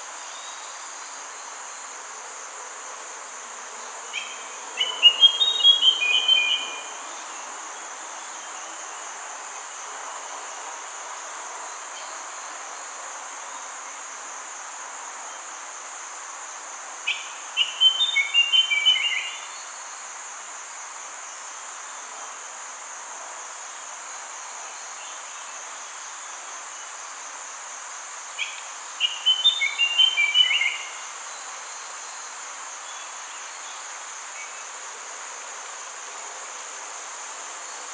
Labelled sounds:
Visayan Bulbul (Hypsipetes guimarasensis)
- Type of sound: song
- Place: Mt Canlaon, Negros, Philippines
- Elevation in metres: 850
- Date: 2010-04-25